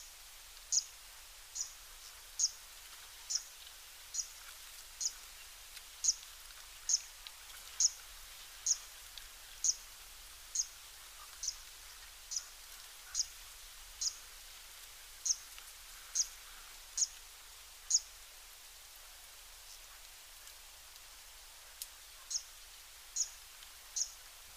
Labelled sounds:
Zitting Cisticola (Cisticola juncidis)
- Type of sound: flight call